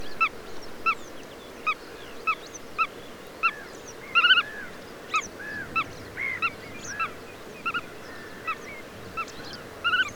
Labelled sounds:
Black-tailed Godwit (Limosa limosa)
- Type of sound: call
- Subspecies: limosa
- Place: Zhanybekshalkar, Kazakhstan
- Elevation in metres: 329
- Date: 2011-05-01 18:22